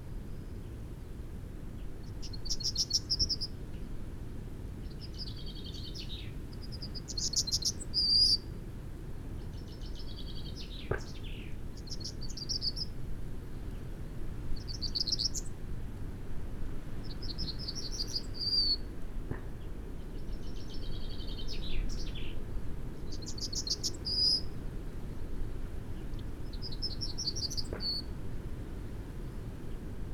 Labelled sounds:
Yellowhammer (Emberiza citrinella)
- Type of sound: song